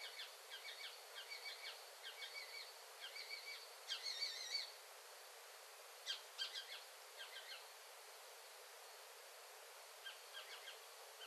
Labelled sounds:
Little Owl (Athene noctua)
- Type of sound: call